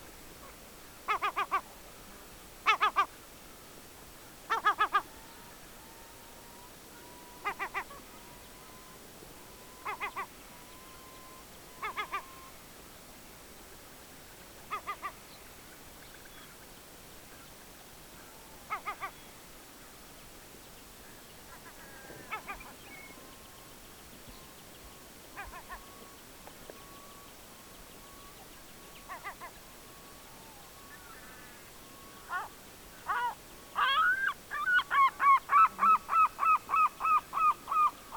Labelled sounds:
European Herring Gull (Larus argentatus)